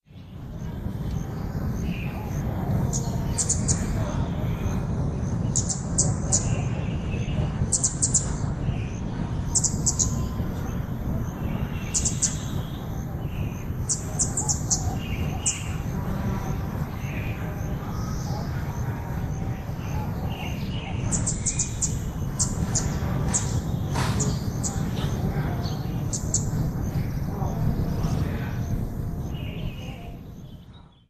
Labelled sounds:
Scarlet-headed Flowerpecker (Dicaeum trochileum)
- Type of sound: call
- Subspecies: trochileum
- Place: Bogor Botanical Gardens, Bogor, West Java, Indonesia
- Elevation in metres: 280
- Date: 2014-06-19 10:00